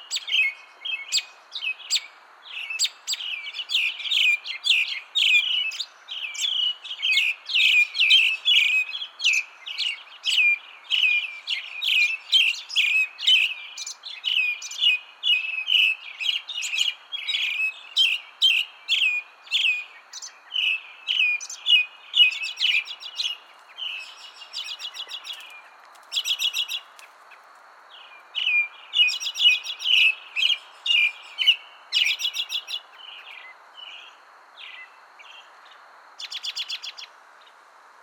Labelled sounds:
American Robin (Turdus migratorius)